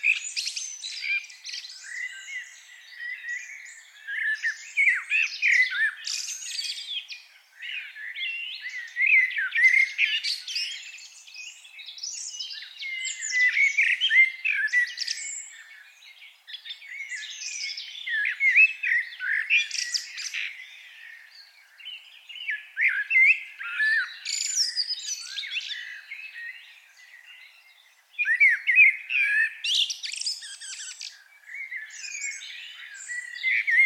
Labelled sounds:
Common Blackbird (Turdus merula)
- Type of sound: song